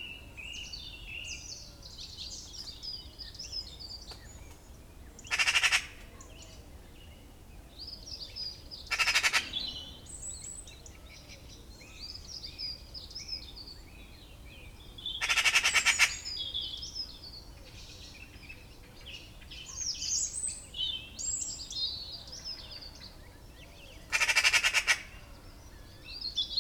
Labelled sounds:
Eurasian Magpie (Pica pica)
- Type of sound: call